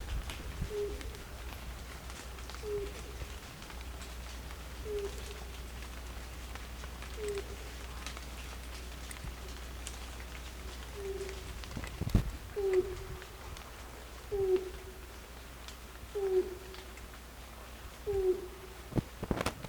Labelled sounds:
Malayan Night Heron (Gorsachius melanolophus)
- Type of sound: song
- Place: Huben, Linnei Township, Yunlin County, Taiwan Province, Taiwan
- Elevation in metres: 160
- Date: 2017-03-07 18:00